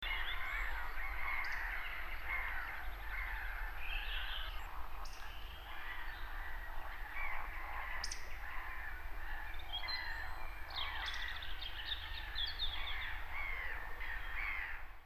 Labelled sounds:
Eurasian Woodcock (Scolopax rusticola)
- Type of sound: display fligt
- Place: Nuoramoinen, Sysmä, Finland
- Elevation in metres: 90
- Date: 1987-07-04